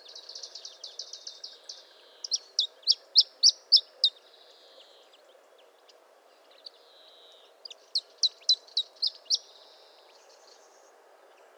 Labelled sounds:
Iberian Chiffchaff (Phylloscopus ibericus)
- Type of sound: song